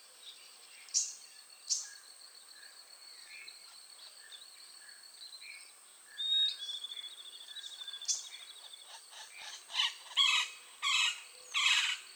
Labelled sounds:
Northern Beardless Tyrannulet (Camptostoma imberbe)
- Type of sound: call